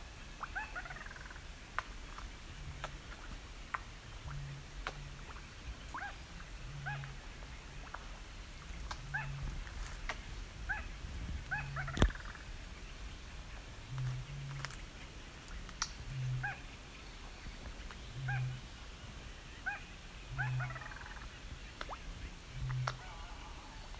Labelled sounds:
Little Crake (Zapornia parva)
- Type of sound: song